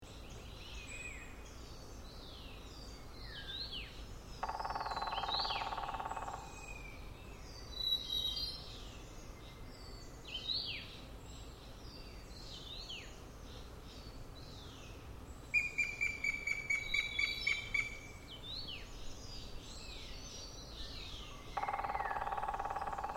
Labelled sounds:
Grey-headed Woodpecker (Picus canus)
- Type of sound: drumming, song
- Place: Heping District, Taichung City, Taiwan
- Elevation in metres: 2200
- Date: 2017-05-09 07:30